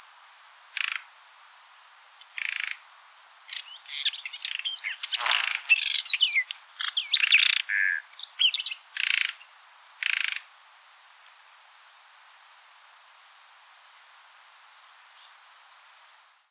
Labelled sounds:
White-throated Robin (Irania gutturalis)
- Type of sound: song
- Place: Chashm, Mahdishahr, Semnan Province, Iran
- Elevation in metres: 2300
- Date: 2019-04-28 10:30